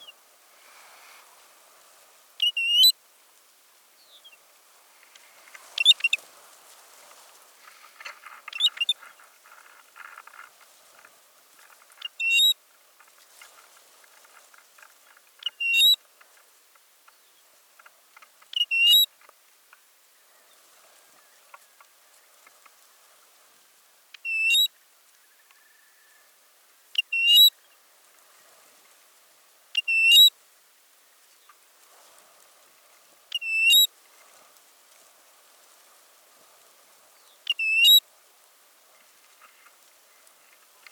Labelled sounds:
American Golden Plover (Pluvialis dominica)
- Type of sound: call